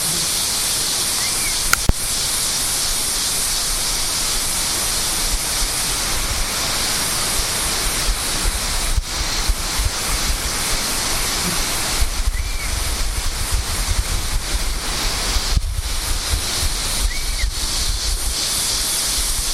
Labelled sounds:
Black Hawk-Eagle (Spizaetus tyrannus)
- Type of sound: flight call
- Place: Timbaúba, Pernambuco, Brazil
- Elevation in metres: 440
- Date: 2012-02-06 12:08